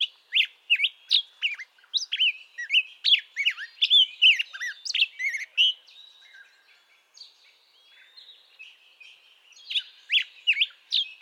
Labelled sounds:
Black-headed Grosbeak (Pheucticus melanocephalus)
- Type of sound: song
- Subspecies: melanocephalus
- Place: San Pablo Etla, Oaxaca, Mexico
- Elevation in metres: 1700
- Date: 2021-04-09 07:30